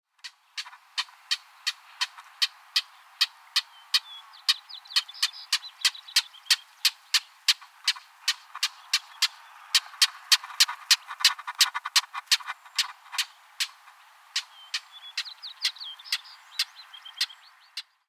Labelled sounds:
Brewer's Blackbird (Euphagus cyanocephalus)
- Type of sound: alarm call
- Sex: female
- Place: Roche Lake Rd, Thompson-Nicola, British Columbia, Canada
- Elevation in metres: 750
- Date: 2016-07-01 10:20
- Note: Upset female with probable nest in bushed nearby